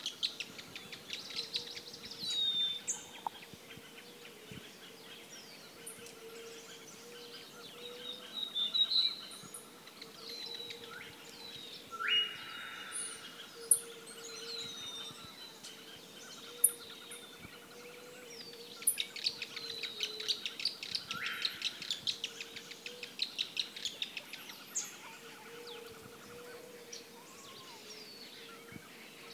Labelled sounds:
Tawny-crowned Pygmy Tyrant (Euscarthmus meloryphus)
- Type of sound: song